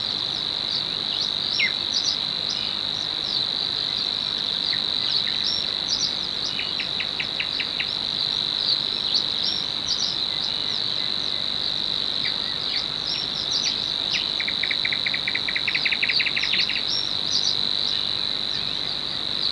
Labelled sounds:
Savi's Warbler (Locustella luscinioides)
- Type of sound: song